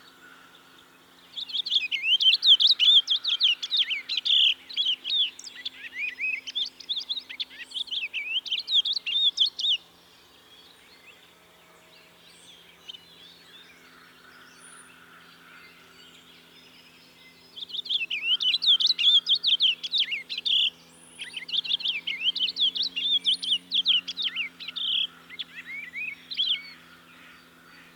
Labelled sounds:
Purple Finch (Haemorhous purpureus)
- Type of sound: song
- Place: Milwaukee River Floodplain Forest State Natural Area, Washington County, Wisconsin, United States
- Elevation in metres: 276
- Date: 2012-03-25 08:00